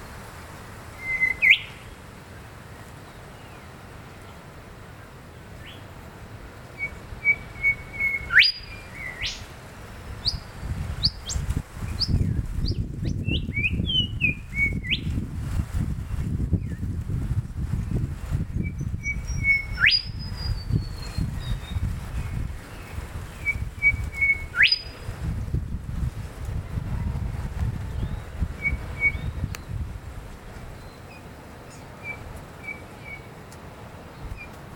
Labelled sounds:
Australian Golden Whistler (Pachycephala pectoralis)